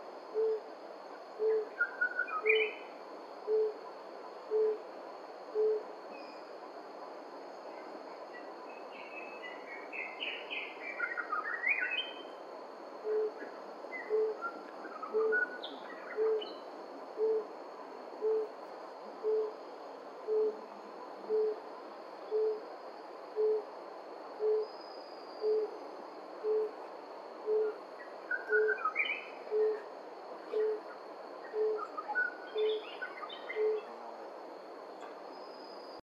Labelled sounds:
Hairy-breasted Barbet (Tricholaema hirsuta)
- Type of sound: song